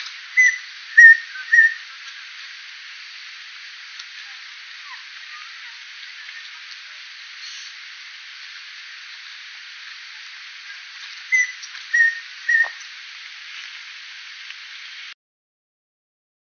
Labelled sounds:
Tawny Antpitta (Grallaria quitensis)
- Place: Laguna Mica, Hacienda Antisana, Border of Pichincha & Napo provinces, Ecuador
- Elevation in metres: 3900
- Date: 2021-09-18 13:00